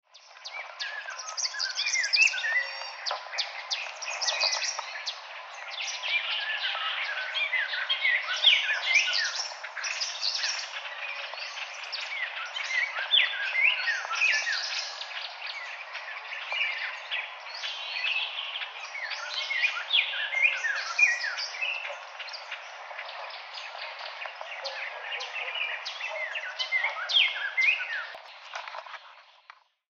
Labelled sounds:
African Hill Babbler (Sylvia abyssinica)
- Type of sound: song
- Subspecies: abyssinica
- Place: Tinderet Forest, Kenya
- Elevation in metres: 2200
- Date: 2016-10-26 08:30